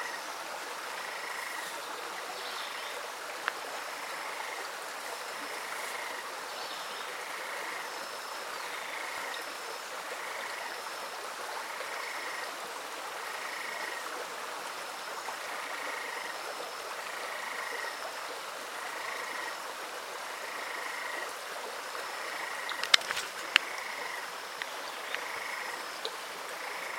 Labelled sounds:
Stiles's Tapaculo (Scytalopus stilesi)
- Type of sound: song